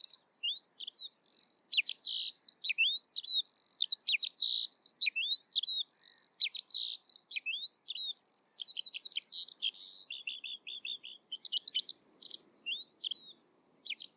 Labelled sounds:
Eurasian Skylark (Alauda arvensis)
- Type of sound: song